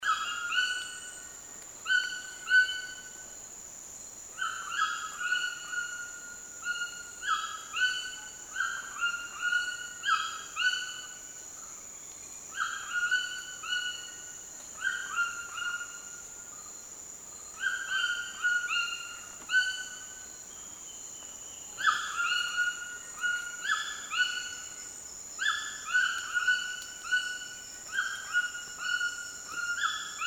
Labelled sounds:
White-throated Toucan (Ramphastos tucanus)
- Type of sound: song
- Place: Bosque de los Primates - Lagunilla / Morelia, Caquetá, Colombia
- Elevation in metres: 260
- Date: 2021-05-09 09:30